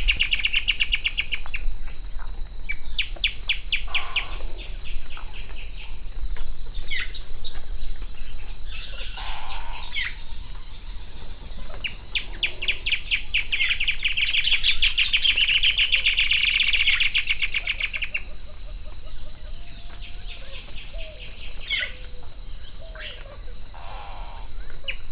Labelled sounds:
Band-tailed Hornero (Furnarius figulus)
- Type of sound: call